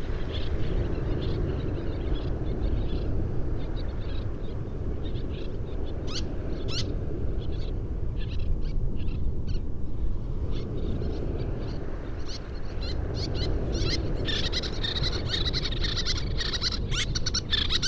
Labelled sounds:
Little Tern (Sternula albifrons)
- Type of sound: flight call